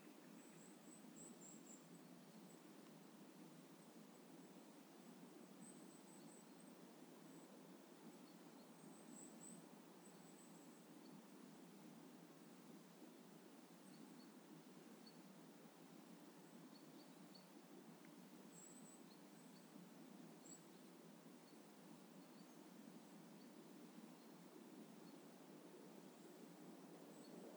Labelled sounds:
Goldcrest (Regulus regulus)
- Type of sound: call